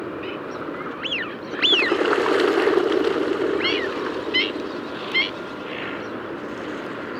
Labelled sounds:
Eurasian Wigeon (Mareca penelope)
- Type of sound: call
- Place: Budai Township, Taiwan
- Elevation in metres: 0
- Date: 2020-11-04 11:30